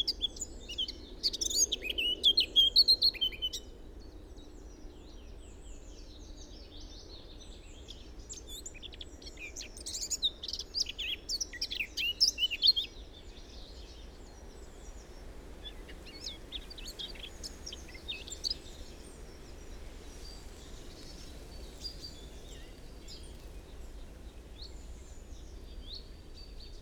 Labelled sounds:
Eurasian Blackcap (Sylvia atricapilla)
- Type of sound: song